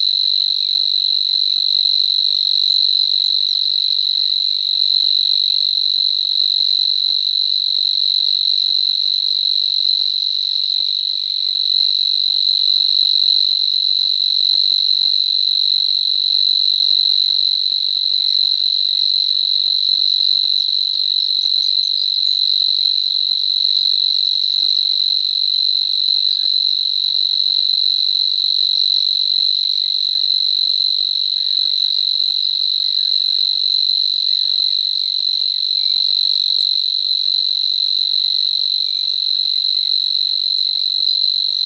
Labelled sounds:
Savi's Warbler (Locustella luscinioides)
- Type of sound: song